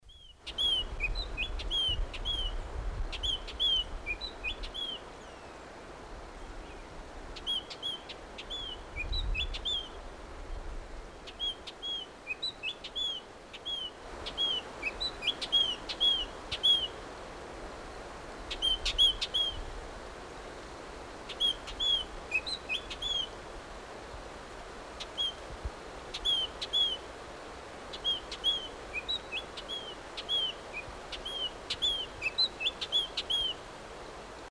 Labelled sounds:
Yellow-backed Oriole (Icterus chrysater)
- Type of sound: song
- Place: Finca La Carbonera (canon del rio Toche), Tolima, Colombia
- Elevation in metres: 2800
- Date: 1998-06-08 09:53